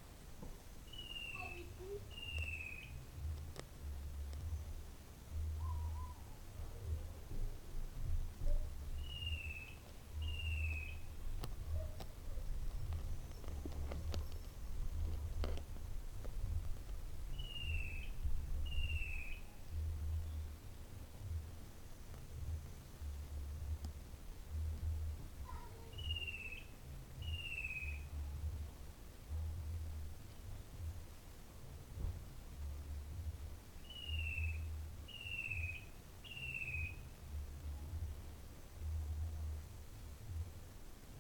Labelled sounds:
Fan-tailed Cuckoo (Cacomantis flabelliformis)
- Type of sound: call